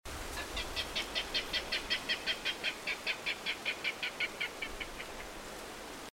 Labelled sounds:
Ridgway's Rail (Rallus obsoletus)
- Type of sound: Grunting outburst, call
- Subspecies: yumanensis
- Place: Salt River - Base and Meridian Wildlife Area, Maricopa County, Arizona, United States
- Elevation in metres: 280
- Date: 2014-06-21 15:36